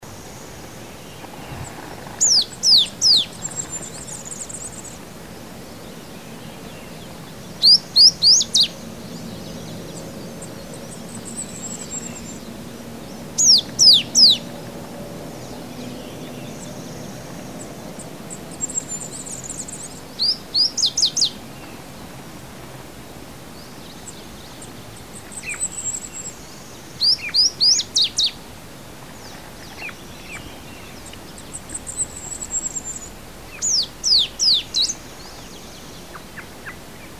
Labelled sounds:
Yellow-breasted Brushfinch (Atlapetes latinuchus)
- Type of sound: song
- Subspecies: latinuchus
- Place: Morona-Santiago: Gualaquiza-Sigsig road at 2450 m, Ecuador
- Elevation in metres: 2400
- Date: 2021-09-16 06:05